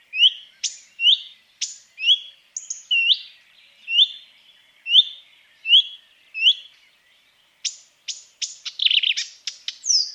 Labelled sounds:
Marsh Warbler (Acrocephalus palustris)
- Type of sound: song